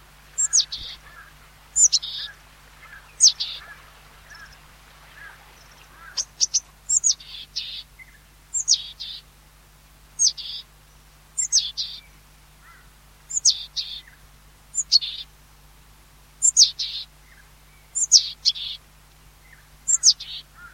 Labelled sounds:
Sichuan Tit (Poecile weigoldicus)
- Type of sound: call